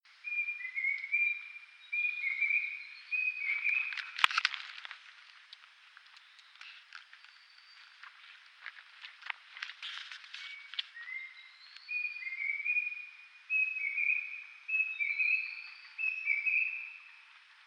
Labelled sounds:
Rusty-breasted Cuckoo (Cacomantis sepulcralis)
- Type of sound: song
- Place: Gunung Halimun, Java, Indonesia
- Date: 2019-07-21 08:06